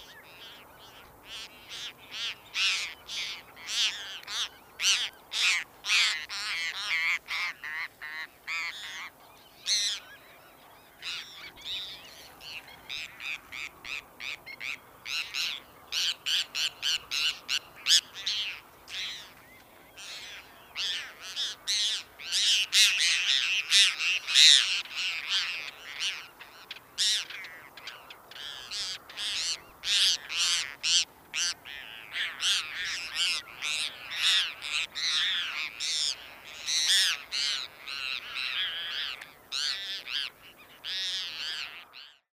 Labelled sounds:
Bonaparte's Gull (Chroicocephalus philadelphia)
- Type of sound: flight call